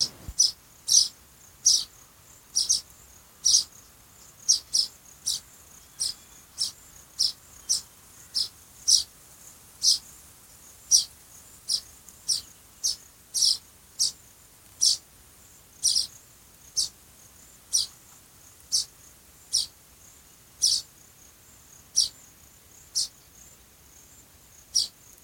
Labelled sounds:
Streaked Weaver (Ploceus manyar)
- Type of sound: begging call, call
- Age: nestling
- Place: Chennai, Kanchipuram, Tamil Nadu, India
- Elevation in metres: 10
- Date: 2020-10-02 10:00